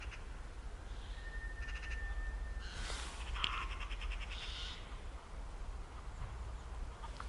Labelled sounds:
Eurasian Jay (Garrulus glandarius)
- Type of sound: call
- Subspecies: glandarius
- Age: adult
- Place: Gmina Kęty (near Kęty), Powiat oświęcimski, Małopolskie, Poland
- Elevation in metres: 280
- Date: 2021-12-29 11:20